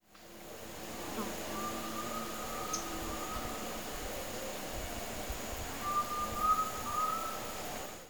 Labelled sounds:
Undulated Tinamou (Crypturellus undulatus)
- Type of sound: song
- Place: Explorer's Inn, Tambopata, Peru
- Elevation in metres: 150
- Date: 2012-08-26 16:00